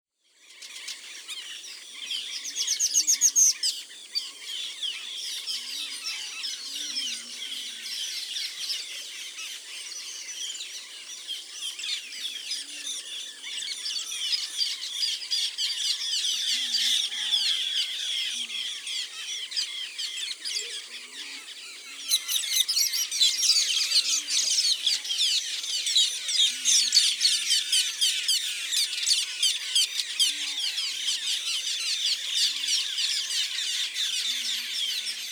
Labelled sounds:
Metallic Starling (Aplonis metallica)
- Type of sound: call
- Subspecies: metallica
- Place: near Malagufuk, Klasow Valley, Sorong, Papua Barat, Indonesia
- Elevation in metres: 100
- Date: 2019-08-18 16:00
- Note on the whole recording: Colony in tree